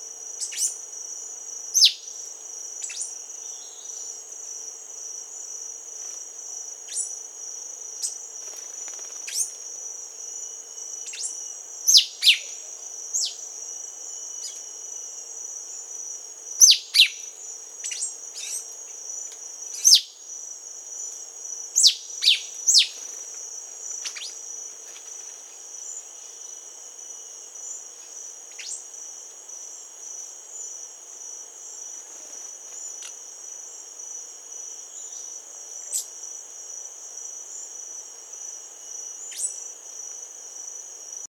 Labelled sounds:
Yellow-green Grosbeak (Caryothraustes canadensis)
- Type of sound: call